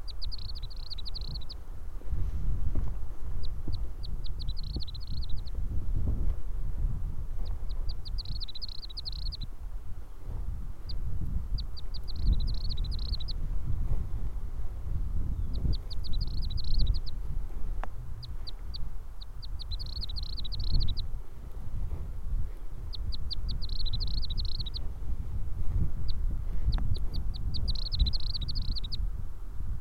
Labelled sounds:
Buff-winged Cinclodes (Cinclodes fuscus)
- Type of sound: song